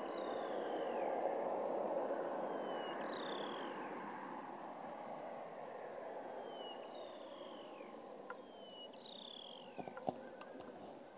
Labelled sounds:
African Rock Pipit (Anthus crenatus)
- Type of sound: song